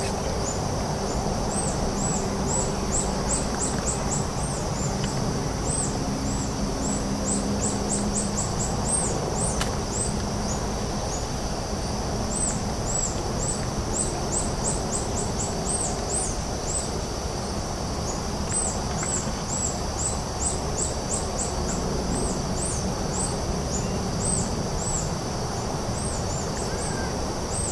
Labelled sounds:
Reddish Hermit (Phaethornis ruber)
- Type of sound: song